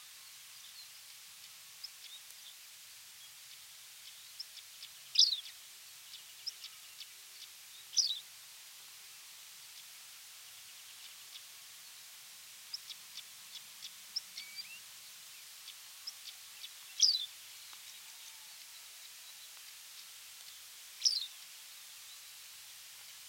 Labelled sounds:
Tawny Pipit (Anthus campestris)
- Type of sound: call